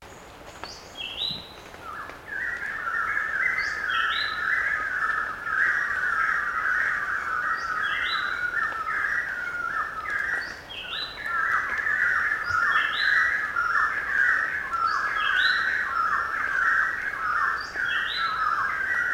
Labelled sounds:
Chestnut Wood Quail (Odontophorus hyperythrus)
- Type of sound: song
- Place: PNN Cueva de los Guácharos, Acevedo, Huila, Colombia
- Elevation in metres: 1810
- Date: 2001-11-01